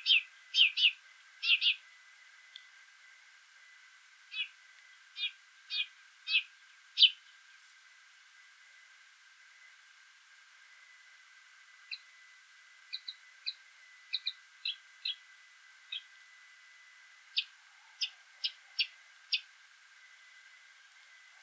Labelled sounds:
Marsh Warbler (Acrocephalus palustris)
- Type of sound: song